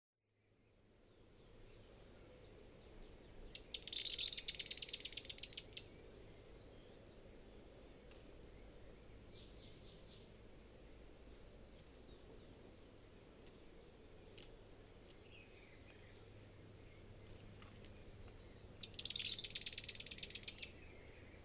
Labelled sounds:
Streaked Xenops (Xenops rutilans)
- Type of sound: song
- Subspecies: rutilans
- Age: adult
- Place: Poções, State of Bahia, Brazil
- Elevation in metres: 950
- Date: 2022-12-27 08:49